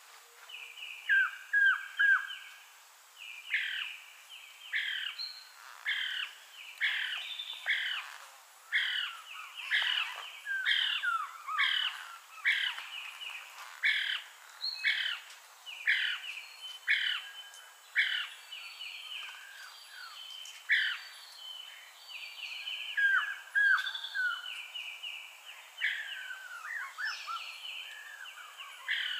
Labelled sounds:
Collared Trogon (Trogon collaris)